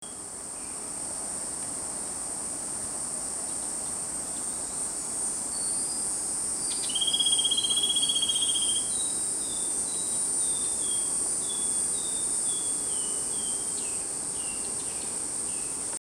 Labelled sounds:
Trilling Gnatwren (Ramphocaenus melanurus)
- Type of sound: Song
- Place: Honduras Parque Nacional Sierra de Agalta, Honduras
- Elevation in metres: 1520
- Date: 2012-05-13